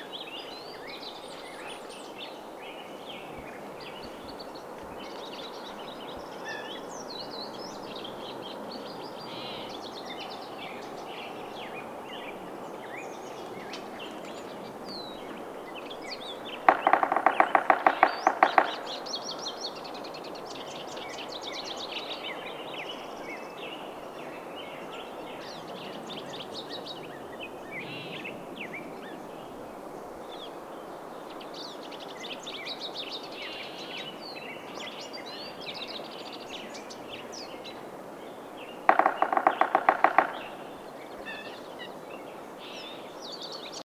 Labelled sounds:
Red-breasted Sapsucker (Sphyrapicus ruber)
- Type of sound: drumming